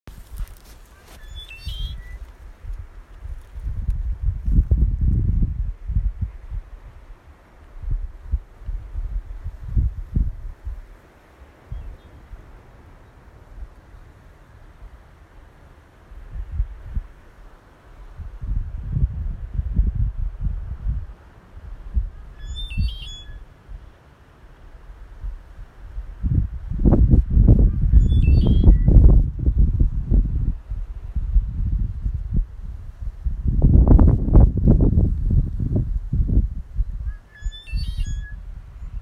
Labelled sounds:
Red-winged Blackbird (Agelaius phoeniceus)
- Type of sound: song
- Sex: male
- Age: adult
- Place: Sea Ranch, Sonoma County, California, United States
- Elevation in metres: 10
- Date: 2020-03-29 12:00